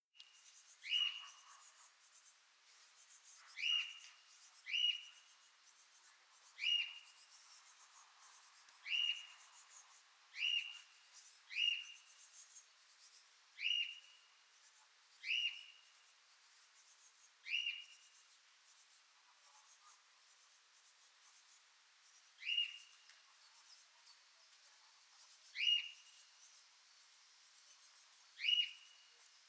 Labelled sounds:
Cockatiel (Nymphicus hollandicus)
- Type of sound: call
- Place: Tubize, Brabant Wallon, Wallonie, Belgium
- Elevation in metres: 60
- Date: 2020-05-10 15:34
- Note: Traitement Amplification : 3dB High pass filter : 1200 Hz - 6 dB & 1500Hz - 12 dB Habitat Espace boisé centre ville